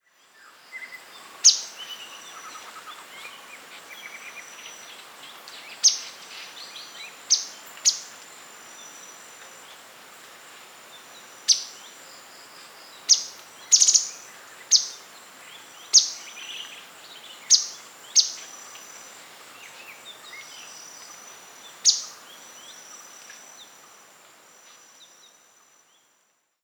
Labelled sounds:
Grey-headed Canary-flycatcher (Culicicapa ceylonensis)
- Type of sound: alarm call
- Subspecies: calochrysea
- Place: Yai Tai Moo 5 Community Forest - 1, Muang Yai, Wiang Kaen District, Chiang Rai, Thailand
- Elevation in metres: 400
- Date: 2023-12-17 17:27